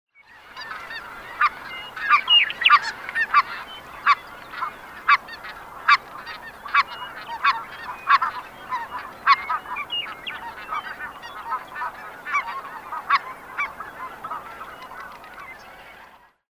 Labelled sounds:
Ross's Goose (Anser rossii)
- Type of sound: flight call
- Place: Vendel Road, Salton Sea NWR, Brawley, Imperial County, California, United States
- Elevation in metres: -70
- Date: 2018-01-19 10:47
- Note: one in flight over geese flock on field